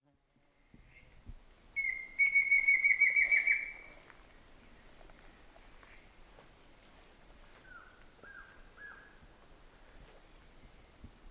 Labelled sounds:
Mayan Antthrush (Formicarius moniliger)
- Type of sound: song
- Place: Estacion Biologica Las Guacamayas, Guatemala
- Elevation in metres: 60
- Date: 2018-07-27 16:00
- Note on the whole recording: Bird approaching and calling back to playback low on forest floor just behind station